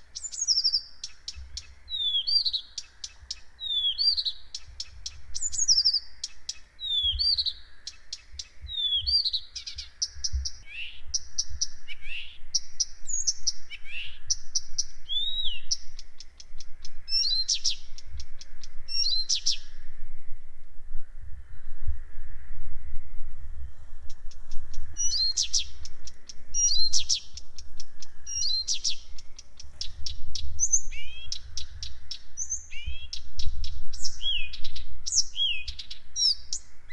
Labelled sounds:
Blyth's Reed Warbler (Acrocephalus dumetorum)